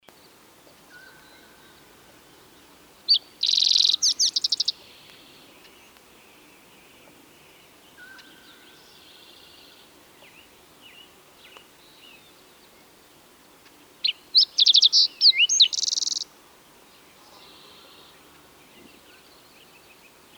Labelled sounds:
Green-tailed Towhee (Pipilo chlorurus)
- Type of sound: song
- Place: Antelope Valley, Sierra County, California, United States
- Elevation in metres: 1500
- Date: 2000-06-13 07:46
- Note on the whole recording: 3 cuts of single bird perched on top of conifer on hillside with scattered trees